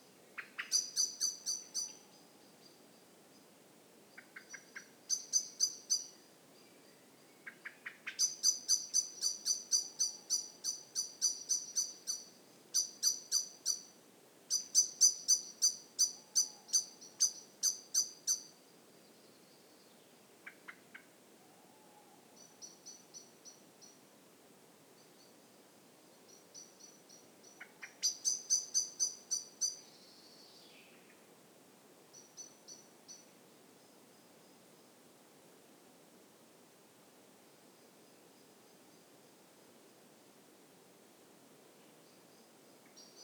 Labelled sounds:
Common Blackbird (Turdus merula)
- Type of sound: call